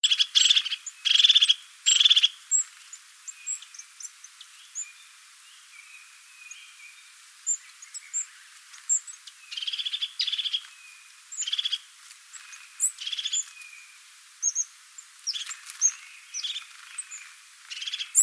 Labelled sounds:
European Crested Tit (Lophophanes cristatus)
- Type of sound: call
- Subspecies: mitratus
- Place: Le Chenit, Jura-Nord vaudois District, Vaud, Switzerland
- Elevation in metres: 1100
- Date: 2014-03-29 17:00